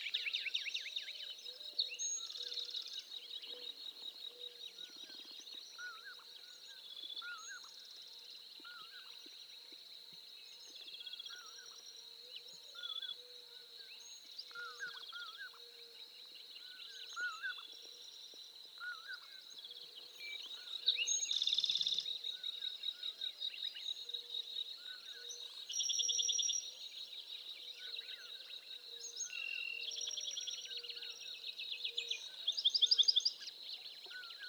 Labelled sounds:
Common Poorwill (Phalaenoptilus nuttallii)